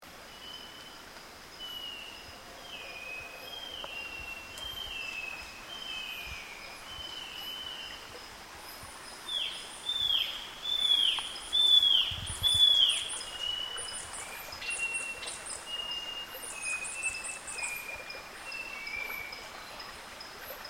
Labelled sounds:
Striated Wren-Babbler (Ptilocichla mindanensis)
- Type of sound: song
- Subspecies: mindanensis
- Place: Mindanao; Zamboanga, Pasonanca Watershed Reserve, Cabonegro, Philippines
- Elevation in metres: 620
- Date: 2009-12-09
- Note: Previously published on AVoCet as AV10968. Certainty: 100%. ID determined by: not seen. GPS: estimate from Google Earth